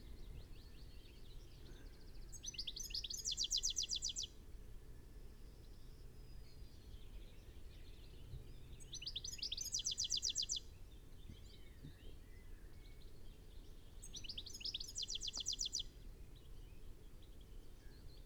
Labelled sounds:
European Goldfinch (Carduelis carduelis)
- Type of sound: call, song
- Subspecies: carduelis
- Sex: male
- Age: adult
- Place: Ryedale District (near West Lutton), North Yorkshire, England, United Kingdom
- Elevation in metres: 100
- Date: 2022-05-21 08:30
- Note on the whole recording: Goldfinch song ... call ... not edited ... background noise